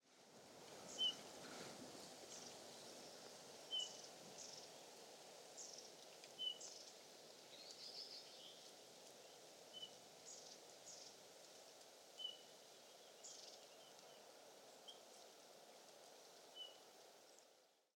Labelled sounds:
Eurasian Bullfinch (Pyrrhula pyrrhula)
- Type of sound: call
- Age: adult
- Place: Priorat (near Ulldemolins), Tarragona, Catalonia, Spain
- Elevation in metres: 600
- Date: 2022-03-05 11:30